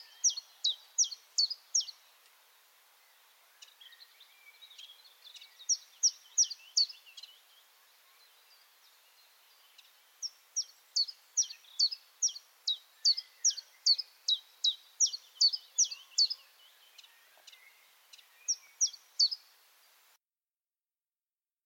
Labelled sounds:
Common Chiffchaff (Phylloscopus collybita)
- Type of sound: song